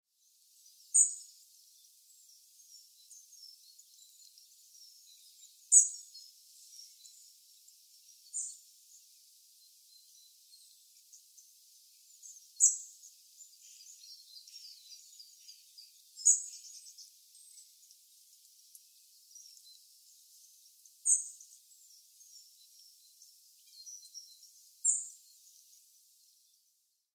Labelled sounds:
European Robin (Erithacus rubecula)
- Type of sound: call
- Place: Ezelwei N, Clingendael, Wassenaar, ZH, Netherlands
- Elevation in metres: 0
- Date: 2013-10-16 09:35